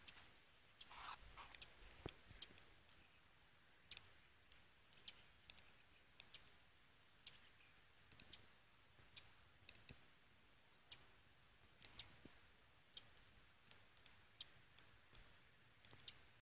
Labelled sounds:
Sooty Fox Sparrow (Passerella unalaschcensis)
- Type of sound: call
- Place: Los Gatos, Santa Cruz County, California, United States
- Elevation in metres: 900
- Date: 2015-09-04 07:00
- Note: First migrant noted this fall, in appropriate wintering habitat. Only heard calling. Conditions were clear, Beaufort 1, 54 degrees F